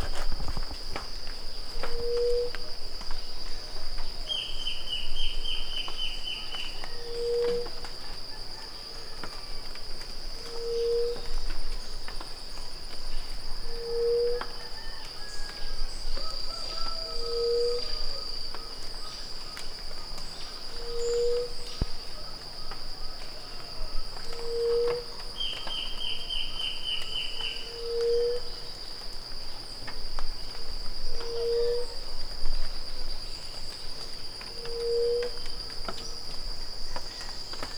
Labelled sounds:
Pallid Dove (Leptotila pallida)
- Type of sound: song
- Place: Vía a las Cascadas, Mindo, Pichincha, Ecuador
- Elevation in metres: 1300
- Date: 2023-11-18 07:03